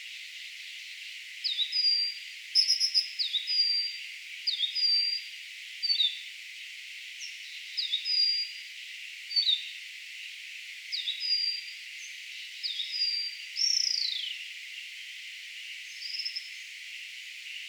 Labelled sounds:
Mountain Wagtail (Motacilla clara)